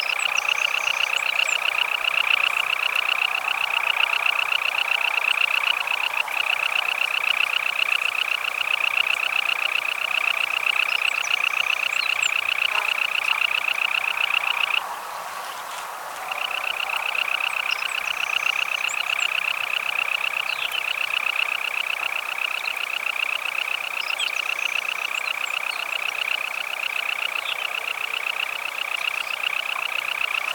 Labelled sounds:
Semipalmated Sandpiper (Calidris pusilla)
- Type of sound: flight call